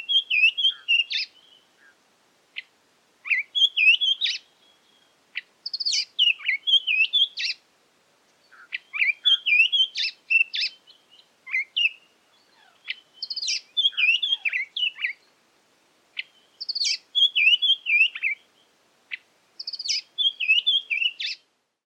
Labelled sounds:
White-browed Scrub Robin (Cercotrichas leucophrys)
- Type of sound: song